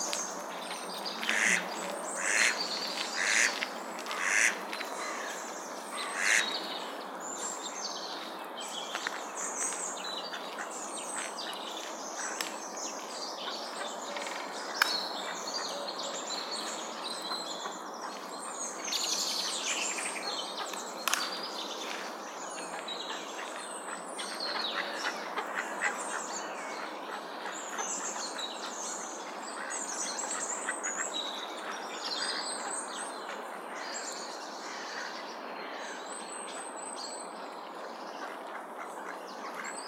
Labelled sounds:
Mallard (Anas platyrhynchos)
- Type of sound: song